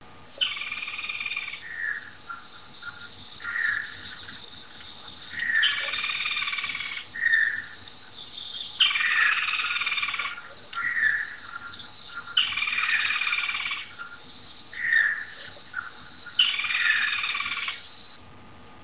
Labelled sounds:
Olive-backed Foliage-gleaner (Automolus infuscatus)
- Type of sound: song
- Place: Sierra de Imataca, Venezuela
- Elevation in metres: 100
- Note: after playback